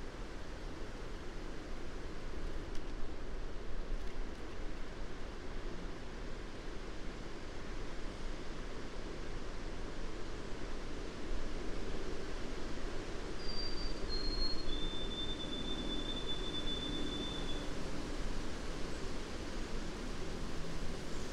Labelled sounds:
White-throated Sparrow (Zonotrichia albicollis)
- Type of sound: song